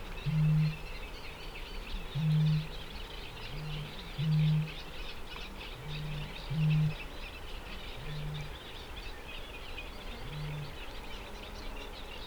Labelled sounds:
Eurasian Bittern (Botaurus stellaris)
- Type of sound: song